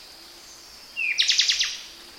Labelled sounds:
Maroon-backed Whistler (Coracornis raveni)
- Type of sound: call
- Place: Lore Lindu National Park, Sulawesi, Indonesia
- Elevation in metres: 1900
- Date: 2013-09-28 11:00